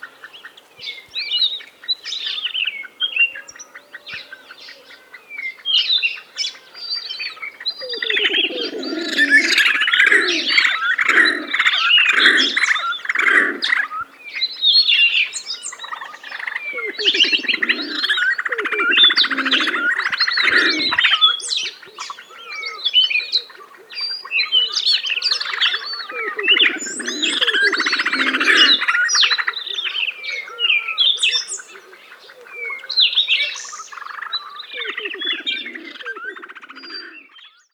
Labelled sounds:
Black Crake (Zapornia flavirostra)
- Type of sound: call